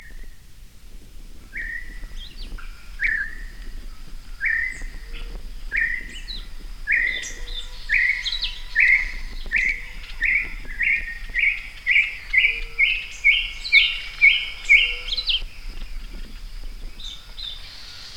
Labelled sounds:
Brown Tinamou (Crypturellus obsoletus)
- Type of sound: call
- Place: Serrania de San Luis, Falcon, Venezuela
- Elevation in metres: 1000
- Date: 1995-04-30 09:00
- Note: ID certainty 100%. (Archiv. tape 17 side A track 28 seq. A)